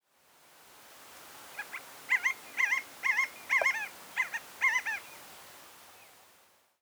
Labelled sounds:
California Quail (Callipepla californica)
- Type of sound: call
- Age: adult
- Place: Mahuida - Sendero Guayacan, Chile
- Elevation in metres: 1000
- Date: 2024-04-08 09:30
- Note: ZOOM0005 - Codorniz californiana.wav